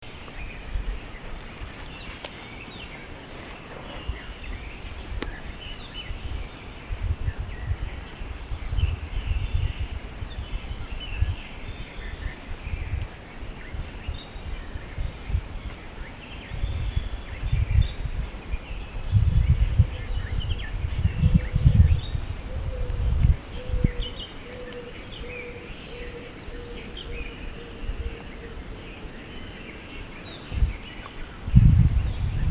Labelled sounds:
Marquesan Imperial Pigeon (Ducula galeata)
- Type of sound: call
- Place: Hatiheu, Nukuhiva, Marqesas Is., French Polynesia, France
- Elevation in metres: 100
- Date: 2011-02-08 14:00
- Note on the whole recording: This recording is admittedly terrible (excuse: recording equipment stolen by TSA at checkpoint leaving me to rely on secondary voice recorder) and poorly edited. Voice heard at 3-4 seconds. Background Ptilinopus heard at 23 sec. and 30 sec